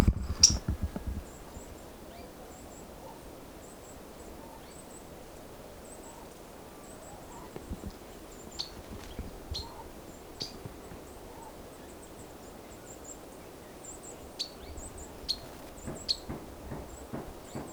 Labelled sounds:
Streaked Tuftedcheek (Pseudocolaptes boissonneautii)
- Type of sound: call
- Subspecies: medianus
- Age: adult
- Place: Cresta San Lorenzo, Amazonas, Peru
- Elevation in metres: 3100
- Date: 2022-11-17 07:30